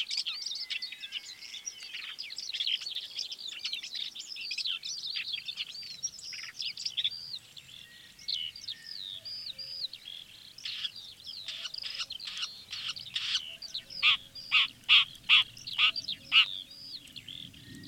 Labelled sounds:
Red-backed Shrike (Lanius collurio)